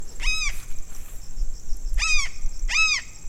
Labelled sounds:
Large-billed Tern (Phaetusa simplex)
- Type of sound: flight call
- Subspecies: simplex
- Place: Meta, Colombia
- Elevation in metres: 170
- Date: 2018-11-18 07:17